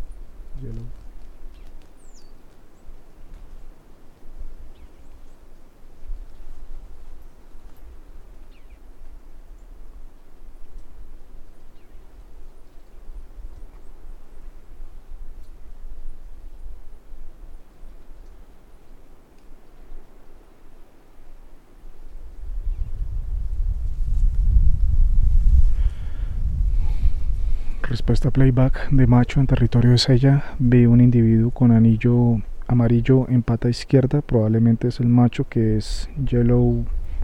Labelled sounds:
Grey-browed Brushfinch (Arremon assimilis)